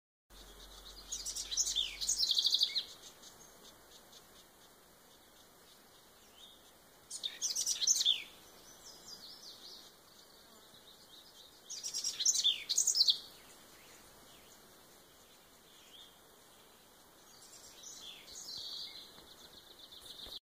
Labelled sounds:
House Wren (Troglodytes aedon)
- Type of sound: call, song
- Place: Hereford, Cochise County, Arizona, United States
- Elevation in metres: 1900
- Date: 2015-06-14 11:30